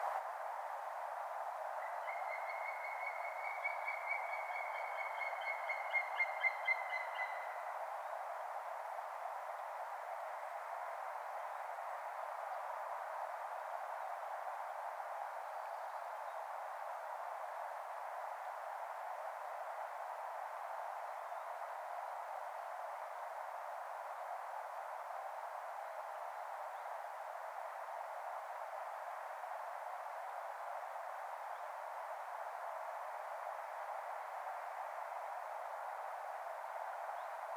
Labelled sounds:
Black Woodpecker (Dryocopus martius)
- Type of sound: song
- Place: Siebentischwald, Augsburg, Bavarian Swabia, Bavaria(katta 1), Germany
- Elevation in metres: 500
- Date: 2016-02-09 11:30